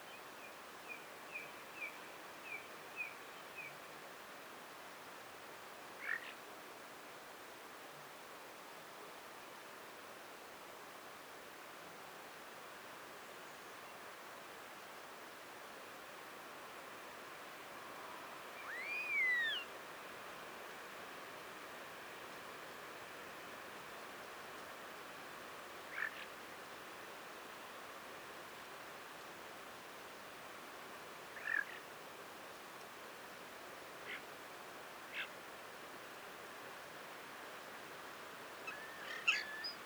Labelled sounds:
Common Starling (Sturnus vulgaris)
- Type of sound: song